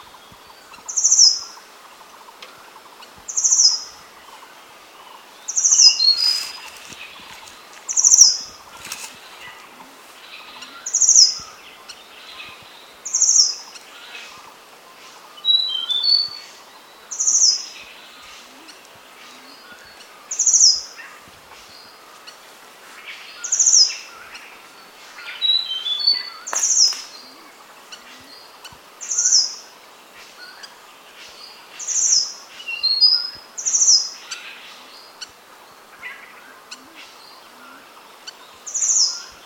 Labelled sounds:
Rufous-faced Warbler (Abroscopus albogularis)
- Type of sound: song
- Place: Eaglenest below Bompu Camp, India
- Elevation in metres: 900
- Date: 2017-03-05 07:30